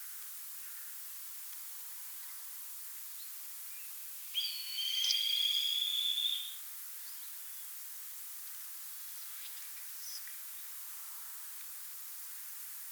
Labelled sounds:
Black Kite (Milvus migrans)